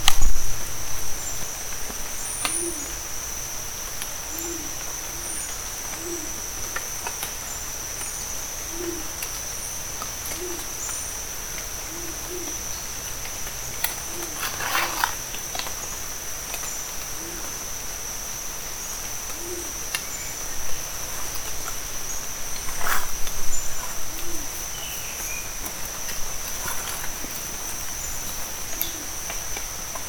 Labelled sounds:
Yellow-breasted Fruit Dove (Ptilinopus occipitalis)
- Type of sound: call
- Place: Silago Leyte, Philippines
- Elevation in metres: 100
- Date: 2018-05-29 06:30
- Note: believed to be species quoted but unsure